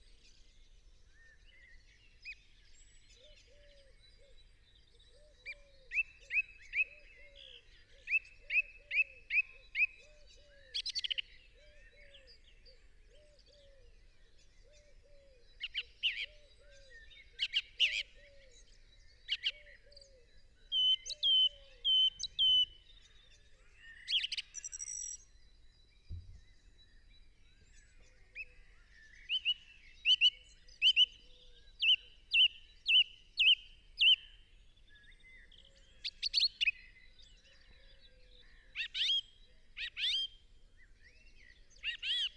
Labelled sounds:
Song Thrush (Turdus philomelos)
- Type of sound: song